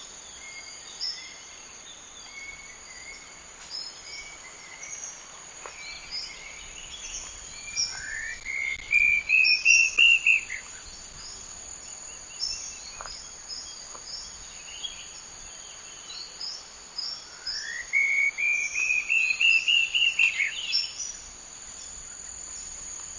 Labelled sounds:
Square-tailed Drongo-Cuckoo (Surniculus lugubris)
- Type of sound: song